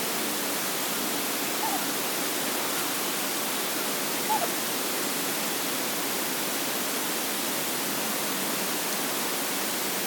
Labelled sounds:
Western Screech Owl (Megascops kennicottii)
- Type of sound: call